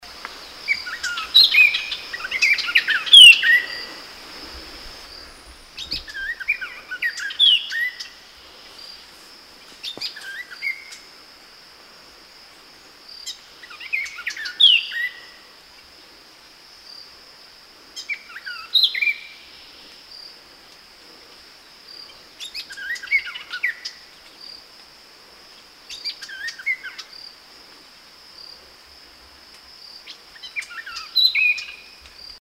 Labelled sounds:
African Hill Babbler (Sylvia abyssinica)
- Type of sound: song
- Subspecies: monachus
- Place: Mount Cameroon, Cameroon
- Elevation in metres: 1600
- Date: 2012-03-27